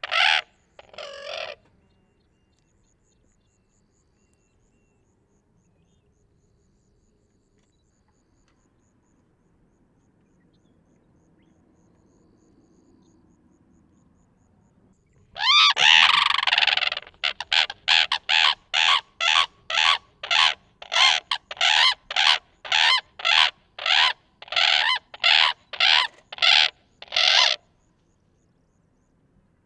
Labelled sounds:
Brolga (Antigone rubicunda)
- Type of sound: call